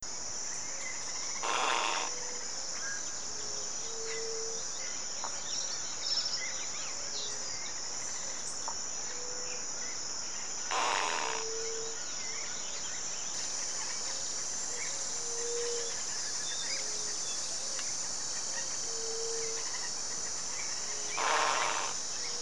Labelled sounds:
Greater Ani (Crotophaga major)
- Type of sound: call
- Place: Reserva Ecológica de Guapiassu, RJ, Brazil
- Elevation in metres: 30
- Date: 2007-12-10 07:45